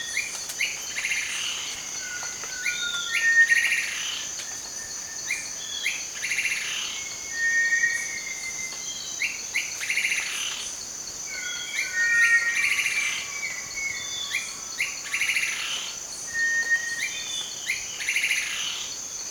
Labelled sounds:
Brown-rumped Foliage-gleaner (Automolus melanopezus)
- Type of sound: song
- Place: Shiripuno Lodge & Shiripuno Research Center, Ecuador
- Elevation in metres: 230
- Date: 2011-06-23 07:00